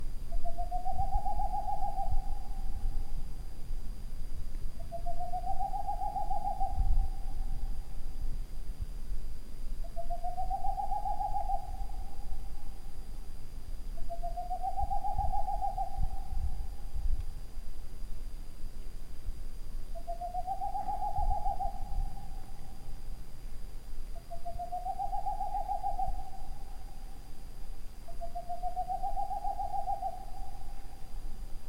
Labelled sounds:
Boreal Owl (Aegolius funereus)
- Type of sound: song
- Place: Grand Mesa, Mesa County, Colorado, United States
- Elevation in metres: 3040
- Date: 2009-03-20 20:54